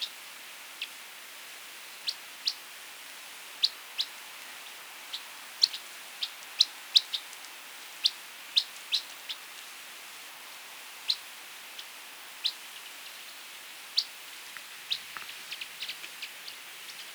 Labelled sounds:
Rufous-banded Miner (Geositta rufipennis)